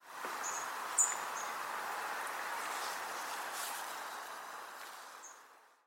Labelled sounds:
European Robin (Erithacus rubecula)
- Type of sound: call
- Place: Estuário do Âncora, Caminha, Viana do Castelo, Portugal
- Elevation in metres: 0
- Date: 2022-12-03 09:34